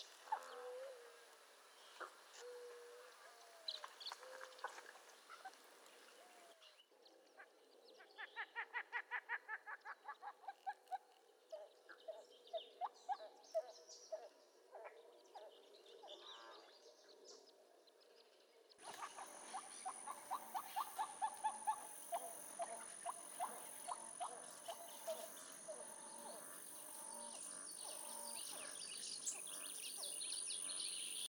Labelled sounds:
Pied-billed Grebe (Podilymbus podiceps)